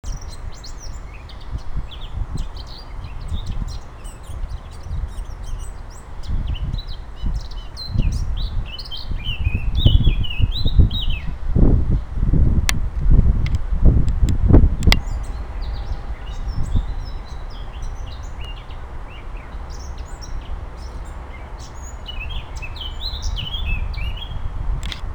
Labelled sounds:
Eurasian Blackcap (Sylvia atricapilla)
- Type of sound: song
- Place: Simferopol, Ukraine
- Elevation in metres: 260
- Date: 2018-04-19 09:00